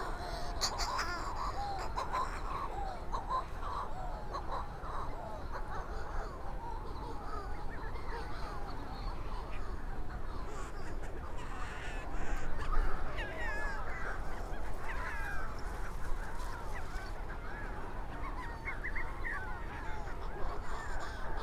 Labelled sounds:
Manx Shearwater (Puffinus puffinus)